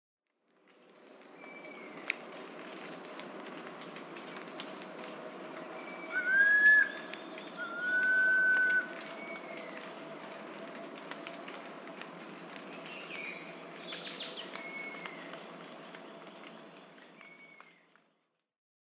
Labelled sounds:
Eastern Striolated Puffbird (Nystalus striolatus)
- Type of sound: song
- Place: Serra dos Carajás. Rio Parauapebas, Brazil
- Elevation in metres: 160
- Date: 2015-07-15 08:00